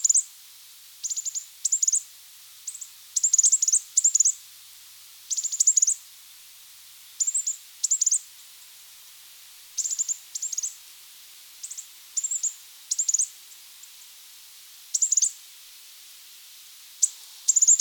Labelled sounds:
Buff-rumped Thornbill (Acanthiza reguloides)